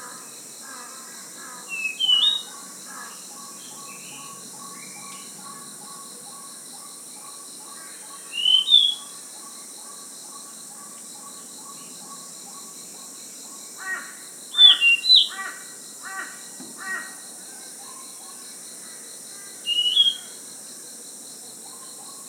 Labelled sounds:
Ryukyu Flycatcher (Ficedula owstoni)
- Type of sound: song